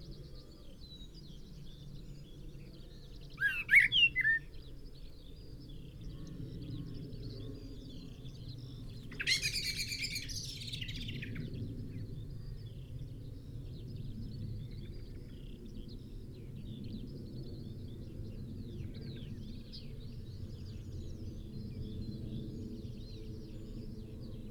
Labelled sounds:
Common Blackbird (Turdus merula)
- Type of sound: song